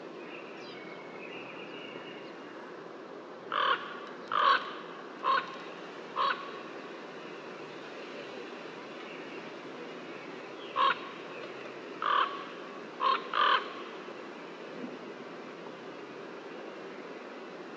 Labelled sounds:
Northern Raven (Corvus corax)
- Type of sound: call